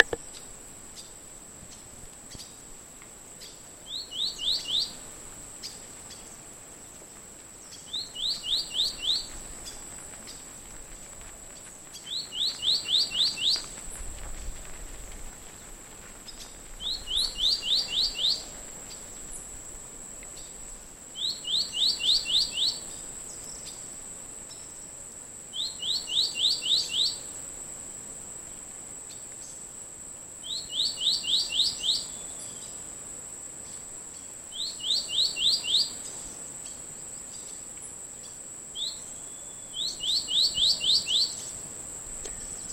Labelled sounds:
Rose-breasted Chat (Granatellus pelzelni)
- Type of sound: call, song
- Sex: female
- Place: Atta Rainforest Lodge, Guyana
- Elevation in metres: 110
- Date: 2019-10-04 11:30
- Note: Spontaneous female bird song